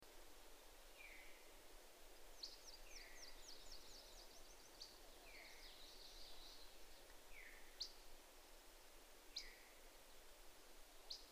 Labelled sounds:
Least Flycatcher (Empidonax minimus)
- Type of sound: alarm call, song
- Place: Sax-Zim Bog, St. Louis Co., Minnesota, United States
- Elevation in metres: 400
- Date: 2021-06-19 11:43